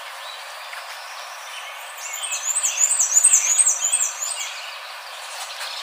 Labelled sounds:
Black-and-white Warbler (Mniotilta varia)
- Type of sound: song
- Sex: male
- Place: Dover, Kent County, Delaware, United States
- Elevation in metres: 10
- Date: 2016-06-03 10:00